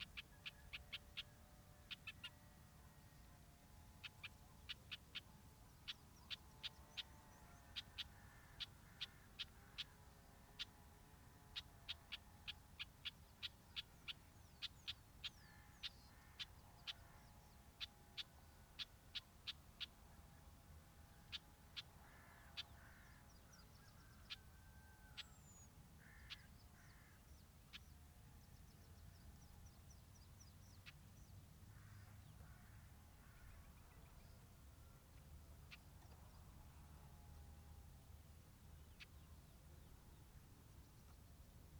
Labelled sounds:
Booted Warbler (Iduna caligata)